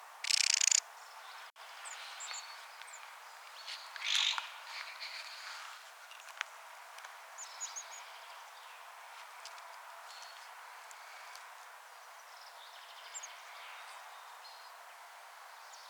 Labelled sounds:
Mistle Thrush (Turdus viscivorus)
- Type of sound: call, flight call
- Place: Freudenstadt (near Baiersbronn), Karlsruhe, Baden-Württemberg, Germany
- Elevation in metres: 950
- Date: 2020-07-13 06:30
- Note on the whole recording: First Mistle thrush Turdus viscivorus calling in top of spruce tree (Crested Tit Lophophanes cristatus in the same tree), then leaving and second Mistle Thrush landing and finally takeing off again